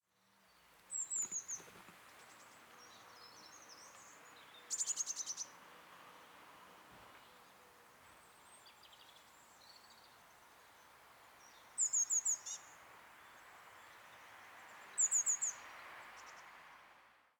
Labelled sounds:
Eurasian Blue Tit (Cyanistes caeruleus)
- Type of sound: call
- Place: Lège-Cap-Ferret, Gironde, Aquitaine, France
- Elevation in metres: 10
- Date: 2015-04-12 11:00